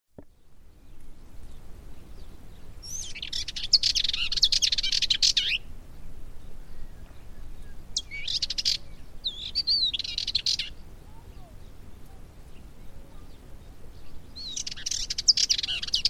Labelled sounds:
Sardinian Warbler (Curruca melanocephala)
- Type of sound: song
- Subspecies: melanocephala
- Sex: male
- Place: Tierra de Badajoz (near Badajoz), Badajoz, Extremadura, Spain
- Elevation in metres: 180
- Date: 2015-04-04